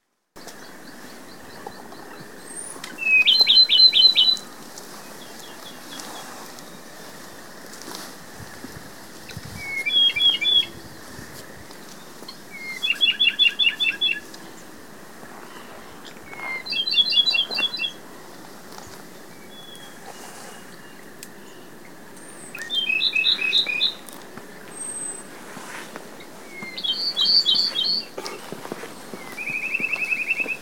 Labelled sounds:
Ryukyu Robin (Larvivora komadori)
- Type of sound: song
- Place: Amami National forest, north part of Amami, Japan
- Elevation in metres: 260
- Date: 2018-03-02 10:00